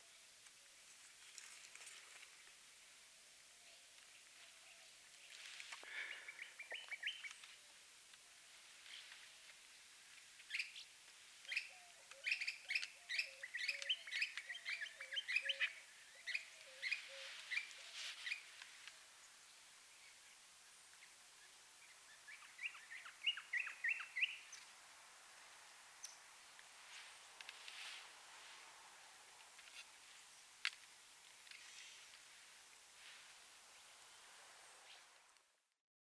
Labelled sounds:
Sclater's Wren (Campylorhynchus humilis)